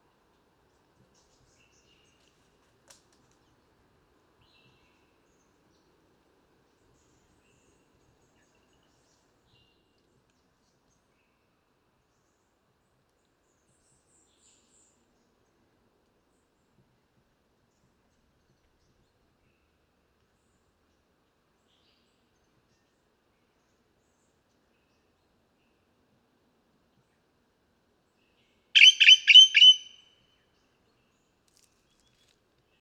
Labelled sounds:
Grey Currawong (Strepera versicolor)
- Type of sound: call